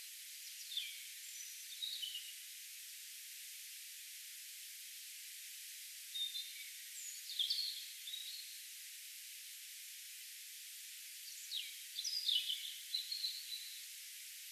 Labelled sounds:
European Robin (Erithacus rubecula)
- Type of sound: song